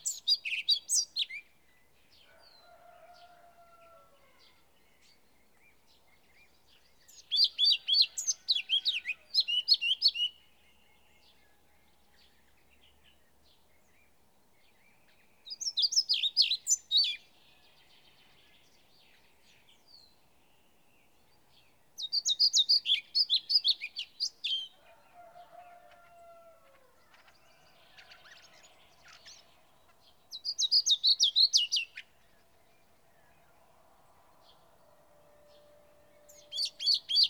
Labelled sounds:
European Pied Flycatcher (Ficedula hypoleuca)
- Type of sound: song